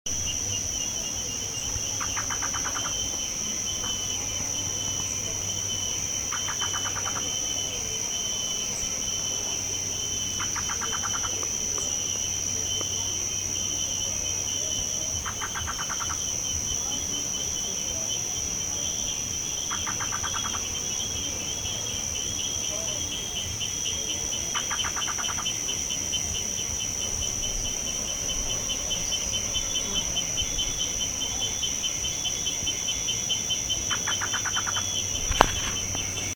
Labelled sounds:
Slaty Spinetail (Synallaxis brachyura)
- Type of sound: song
- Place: Quinchia, Departamento de Risaralda, Colombia
- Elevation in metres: 1650
- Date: 2012-07-21 06:25